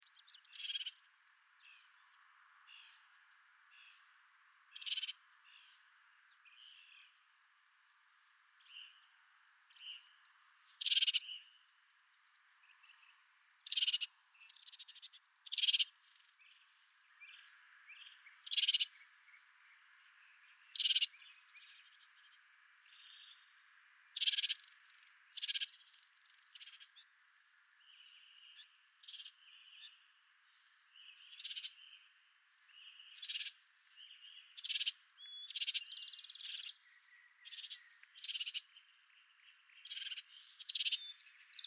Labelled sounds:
Juniper Titmouse (Baeolophus ridgwayi)
- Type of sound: call, song
- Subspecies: ridgwayi
- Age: adult
- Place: Lower Eagle Creek, Greenlee County, Arizona, United States
- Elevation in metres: 1300
- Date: 2020-05-29 07:49
- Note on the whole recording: family group plus of about eight birds (two family groups?); calls and a few songs; working their way through montane scrub and scattered small PJ trees; loud equipment in mine